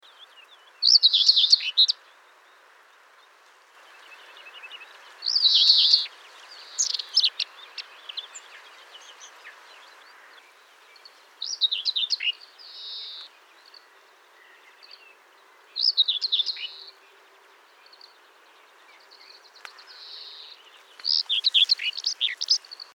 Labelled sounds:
Common Whitethroat (Curruca communis)
- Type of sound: song
- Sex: male
- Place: Nantoux, Côte-d'Or, Bourgogne-Franche-Comté, France
- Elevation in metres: 340
- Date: 2019-05-13 08:30